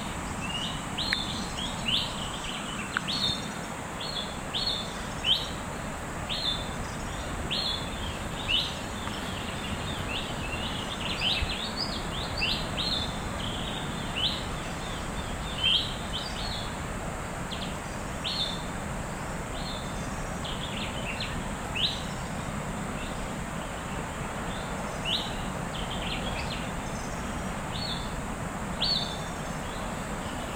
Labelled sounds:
Sombre Greenbul (Andropadus importunus)
- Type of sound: call